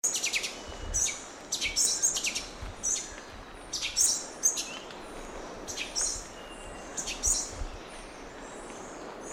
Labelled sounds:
Ochre-breasted Tanager (Chlorothraupis stolzmanni)
- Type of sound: call
- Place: Un Poco del Choco, Pichincha, Ecuador
- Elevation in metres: 1700
- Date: 2017-01-12 07:00
- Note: Flock feeding high in canopy, identified by station staff from recording